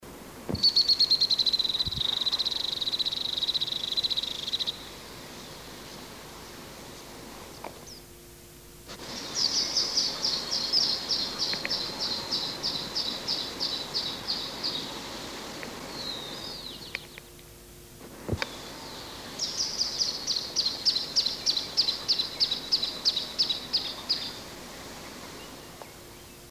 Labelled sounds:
Rusty-vented Canastero (Asthenes dorbignyi)
- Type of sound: stuttersong
- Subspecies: consobrina
- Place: La Paz: Huni, La Paz Canyon, Bolivia
- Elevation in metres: 3900
- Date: 1984-01-14
- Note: I wondered if the last two bouts, given some 10 min after the first were actually Streak-fronted Thornbird. Nacho (J.I. Areta) confirmed my suspicion